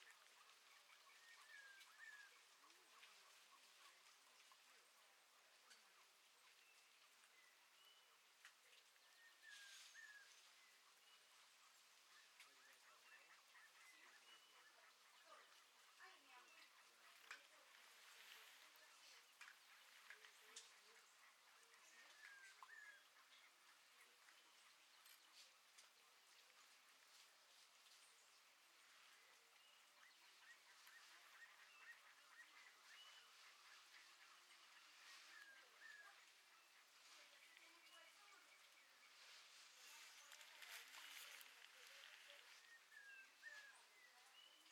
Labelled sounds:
Chestnut-crowned Antpitta (Grallaria ruficapilla)
- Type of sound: song
- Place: Bogotá, Cerro de Monserrate, Colombia
- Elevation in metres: 3200
- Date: 2016-12-09 16:25